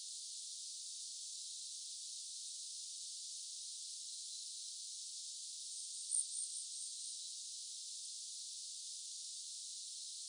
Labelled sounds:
Goldcrest (Regulus regulus)
- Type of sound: call